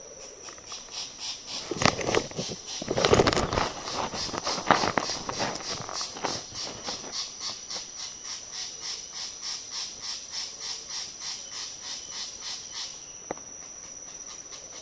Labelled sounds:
Rennell Shrikebill (Clytorhynchus hamlini)